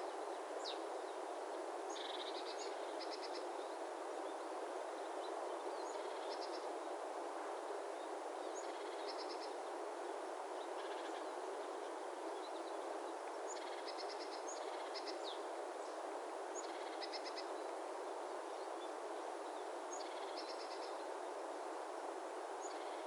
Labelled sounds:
Long-tailed Tit (Aegithalos caudatus)